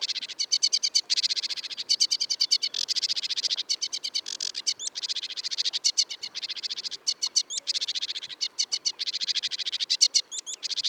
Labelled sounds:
Sedge Warbler (Acrocephalus schoenobaenus)
- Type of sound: song